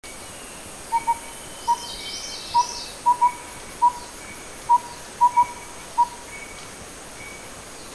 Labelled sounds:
Collared Owlet (Taenioptynx brodiei)
- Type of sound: song
- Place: Doi Pha Hom Pok National Park (near Pong Nam Ron), Fang District, Chiang Mai, Thailand
- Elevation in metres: 1600
- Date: 2014-02-26 08:30